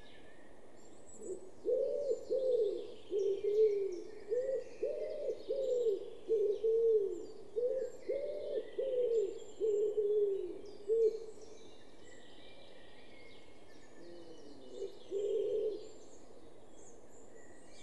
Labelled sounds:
Common Wood Pigeon (Columba palumbus)
- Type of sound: song